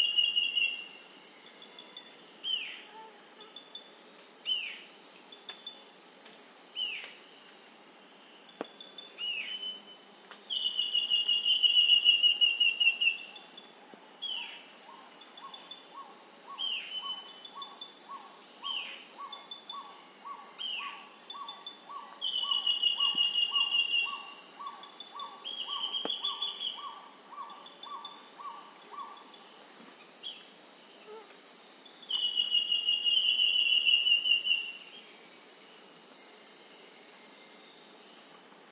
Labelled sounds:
Allpahuayo Antbird (Percnostola arenarum)
- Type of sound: song